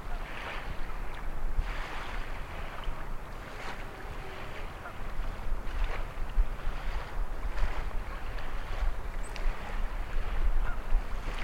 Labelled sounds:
Canada Goose (Branta canadensis)